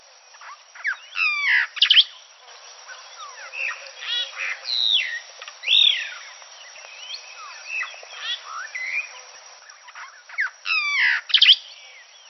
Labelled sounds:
Rüppell's Starling (Lamprotornis purpuroptera)
- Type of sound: song
- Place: Paraa, Murchinson Falls National Park, NW Uganda, Uganda
- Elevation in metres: 800
- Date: 2011-07-06 18:27